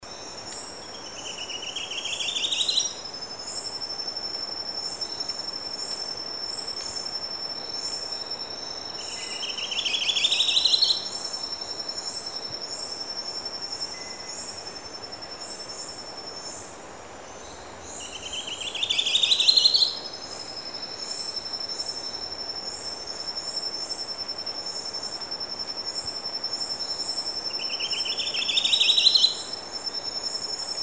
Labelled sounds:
Wedge-billed Woodcreeper (Glyphorynchus spirurus)
- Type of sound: song
- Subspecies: pectoralis
- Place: Altos del Torreón, Altos de Cerro Azul, Panama
- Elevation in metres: 800
- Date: 2013-07-20 16:00
- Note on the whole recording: Not clear if this is ssp pallidulus rather than pectoralis